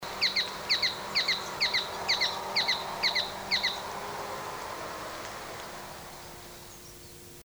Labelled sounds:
Ash-colored Tapaculo (Myornis senilis)
- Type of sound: song
- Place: Huánuco: Carpish Tunnel, Peru
- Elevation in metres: 2760
- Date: 1983-08-03